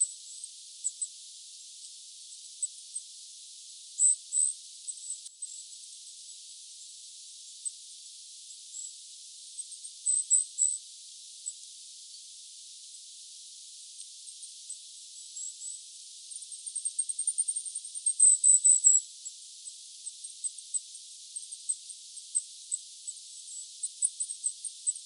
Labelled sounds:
Goldcrest (Regulus regulus)
- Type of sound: call